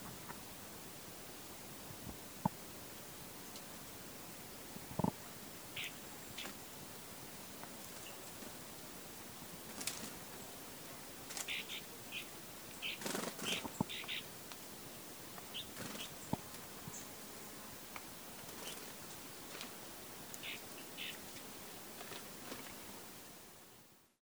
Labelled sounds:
Russet-crowned Warbler (Myiothlypis coronata)